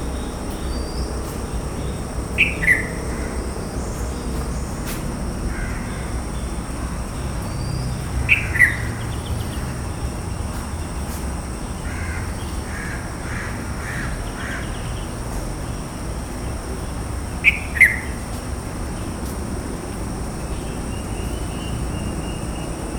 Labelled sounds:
Red-vented Bulbul (Pycnonotus cafer)
- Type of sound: call